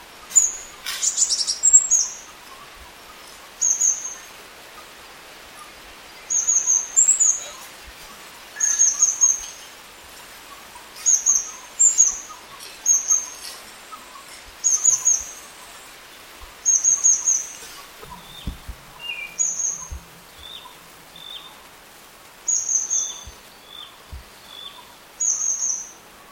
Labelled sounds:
Black-throated Sunbird (Aethopyga saturata)
- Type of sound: call
- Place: Nam Kading, Laos
- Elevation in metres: 500
- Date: 2015-02-03 09:00